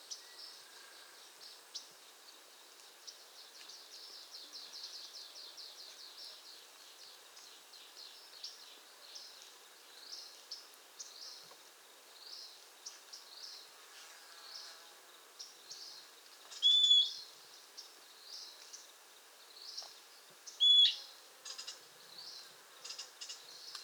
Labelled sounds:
Northern Beardless Tyrannulet (Camptostoma imberbe)
- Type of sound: call